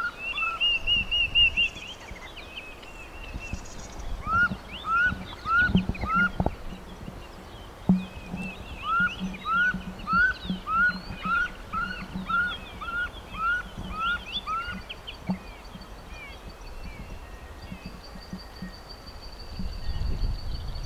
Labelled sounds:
Common Scimitarbill (Rhinopomastus cyanomelas)
- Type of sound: call